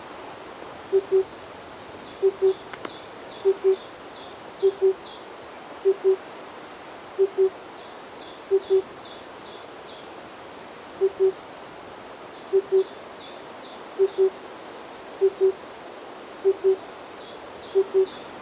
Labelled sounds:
Oriental Cuckoo (Cuculus optatus)
- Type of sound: song
- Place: Gangneung-si, Gangwon-do, South Korea
- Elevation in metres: 1300
- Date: 2021-05-22 09:30